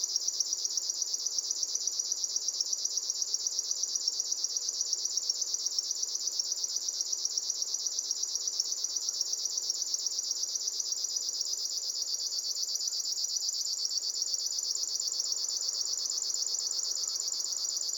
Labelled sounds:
River Warbler (Locustella fluviatilis)
- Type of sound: song